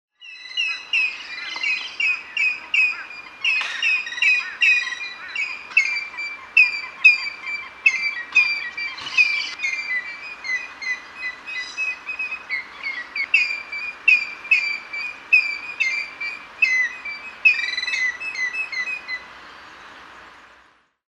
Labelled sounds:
African Grey Hornbill (Lophoceros nasutus)
- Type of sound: call
- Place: Awash National Park, Ethiopia
- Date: 2015-12-05 9:00